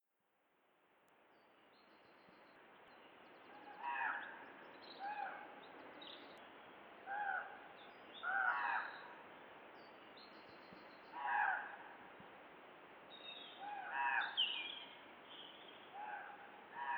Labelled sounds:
Northern Raven (Corvus corax)
- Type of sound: begging call
- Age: juvenile
- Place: Emst, Epe, Gelderland, Netherlands
- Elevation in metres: 30
- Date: 2017-06-14 10:07